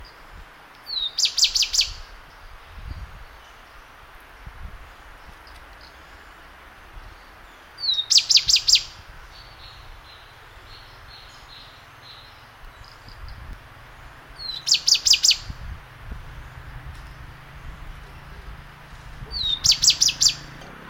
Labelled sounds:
Cinnamon Bracken Warbler (Bradypterus cinnamomeus)
- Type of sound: call
- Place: Mazumbai Forest Reserve, Tanga, Tanzania
- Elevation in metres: 1700
- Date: 2019-04-03 08:30